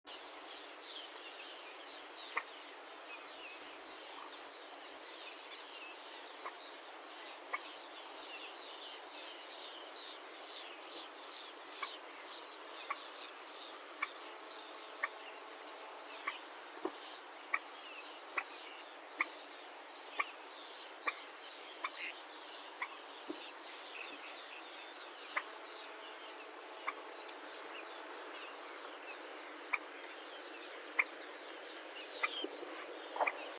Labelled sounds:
Common Moorhen (Gallinula chloropus)
- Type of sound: call
- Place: brazo del este, sevilla, andalucía, Spain
- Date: 2015-08-01
- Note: Este ecosistema consiste en una serie de arrozales, sus canales de irrigación y algunas zonas esteparias. Sobre todo en los canales hay una gran cantidad de vegetación asociada al agua y gran diversidad de aves palustres